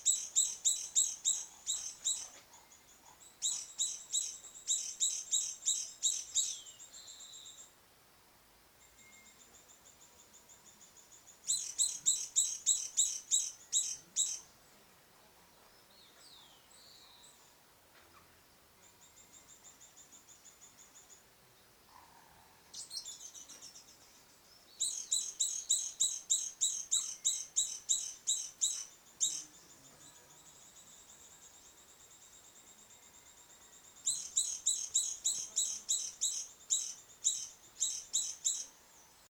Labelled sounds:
Shining-green Hummingbird (Chrysuronia goudoti)
- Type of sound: begging call